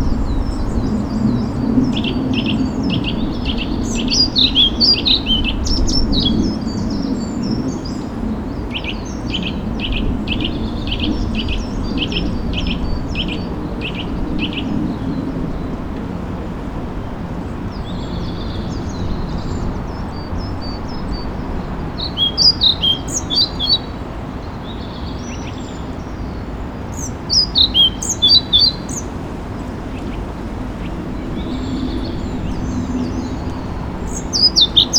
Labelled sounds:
European Pied Flycatcher (Ficedula hypoleuca)
- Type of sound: song